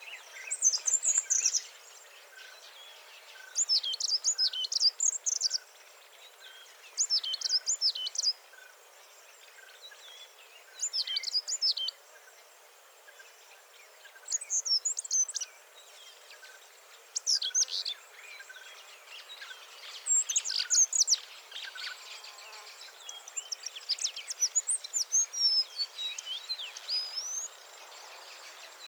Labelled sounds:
Straw-tailed Whydah (Vidua fischeri)
- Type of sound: song
- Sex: male
- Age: adult
- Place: Gwassi Foothills West, Homa Bay County, Kenya
- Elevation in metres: 1200
- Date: 2020-03-05 10:30